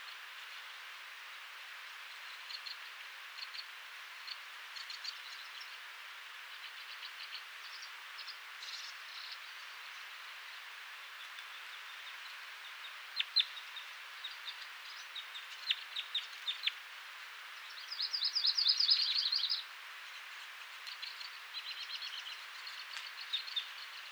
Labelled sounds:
Two-barred Crossbill (Loxia leucoptera)